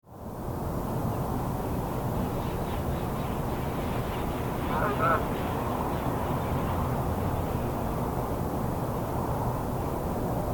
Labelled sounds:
Canada Goose (Branta canadensis)
- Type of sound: nocturnal flight call, wingbeats
- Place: Helsinki, Helsinki, Uusimaa, Finland
- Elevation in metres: 40
- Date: 2019-11-05 01:48